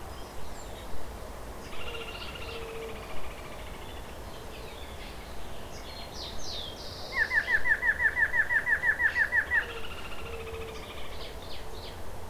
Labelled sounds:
Variable Antshrike (Thamnophilus caerulescens)
- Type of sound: song